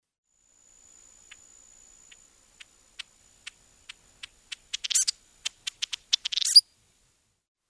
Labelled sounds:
Dinelli's Doradito (Pseudocolopteryx dinelliana)
- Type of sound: song
- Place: Bajos Submeridionales (rio Saladillo canalizado y Ruta 13), San Cristobal, Santa Fe, Argentina
- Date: 2008-10-30